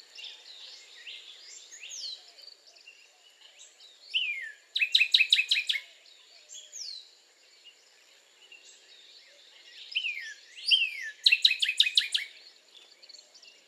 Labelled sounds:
Northern Cardinal (Cardinalis cardinalis)
- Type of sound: song